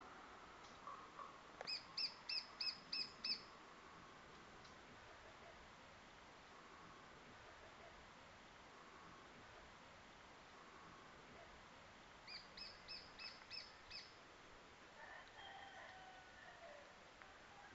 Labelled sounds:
Lesser Spotted Woodpecker (Dryobates minor)
- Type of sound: song
- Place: Komsomolskiy rayon, Хабаровский край, Russian Federation
- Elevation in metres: 150
- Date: 2013-08-01 07:30